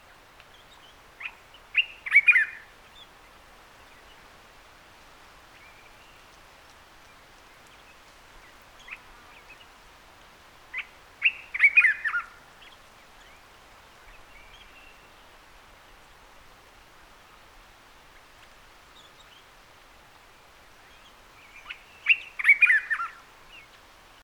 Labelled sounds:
Dark-capped Bulbul (Pycnonotus tricolor)
- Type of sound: song